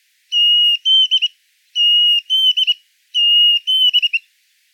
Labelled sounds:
Diederik Cuckoo (Chrysococcyx caprius)
- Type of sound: call
- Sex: male
- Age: adult
- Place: JB Marks Local Municipality, Southern DC, North West, South Africa
- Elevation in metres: 1400
- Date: 2019-12-31 17:00
- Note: Bird active amongst nesting Southern-masked Weavers